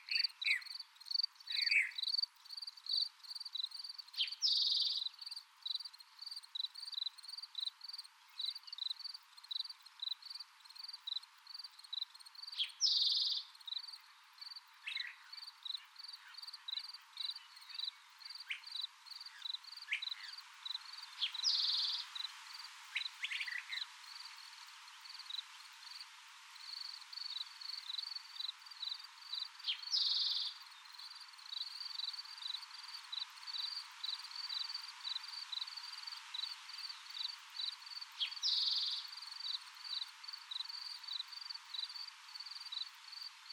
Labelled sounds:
Brown-crested Flycatcher (Myiarchus tyrannulus)
- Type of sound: call